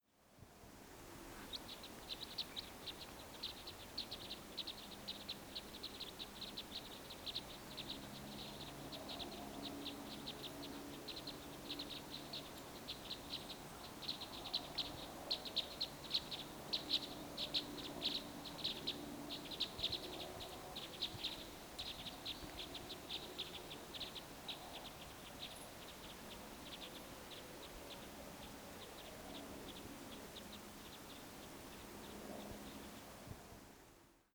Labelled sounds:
Red Crossbill (Loxia curvirostra)
- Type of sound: flight call
- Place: Naturpark Stromberg-Heuchelberg, Baden-Württemberg, Germany
- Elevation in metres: 380
- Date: 2016-10-04 15:40
- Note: Type C and D. Low flight over mixed forest. Windy